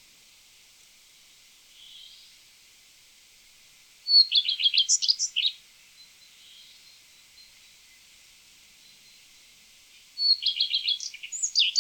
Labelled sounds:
Common Redstart (Phoenicurus phoenicurus)
- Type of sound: song